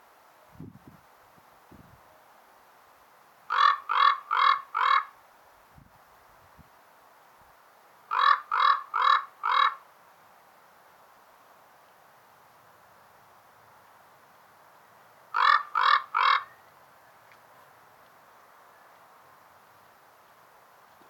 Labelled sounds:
Northern Raven (Corvus corax)
- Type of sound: call
- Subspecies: principalis
- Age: adult
- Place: Christmas Hill, Victoria, Vancouver Island, British Columbia, Canada
- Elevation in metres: 90
- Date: 2021-12-14 16:00
- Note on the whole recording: Natural vocalizations from a pair perched on small tree near southern summit of Christmas Hill. Both were giving soft calls and pushing bills together after arriving and perching. After about a minute of pushing bills together, they began to call, as recorded here. After calling in this recording, they flew off west together